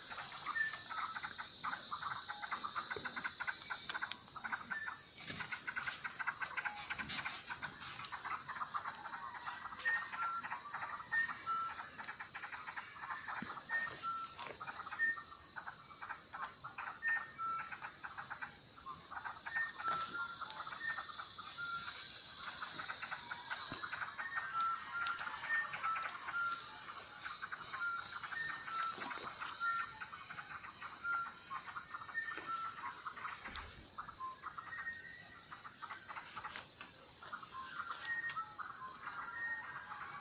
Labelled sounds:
Song Wren (Cyphorhinus phaeocephalus)